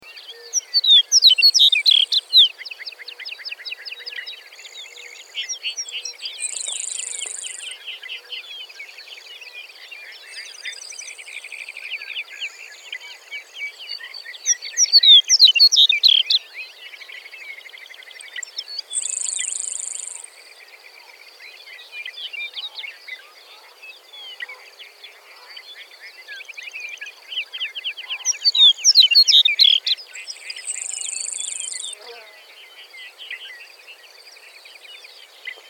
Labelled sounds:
Chestnut-collared Longspur (Calcarius ornatus)
- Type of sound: song
- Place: Grand River National Grasslands, Perkins Co., South Dakota, United States
- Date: 2007-06-16 06:10
- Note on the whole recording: song given from a low perch